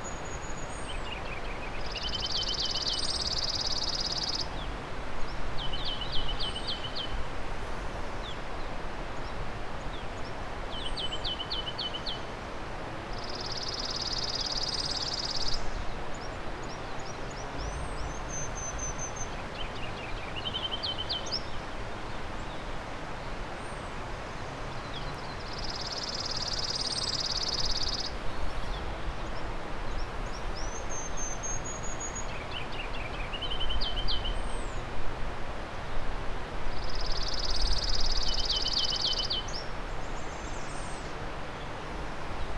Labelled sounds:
Ruby-crowned Kinglet (Corthylio calendula)
- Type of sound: song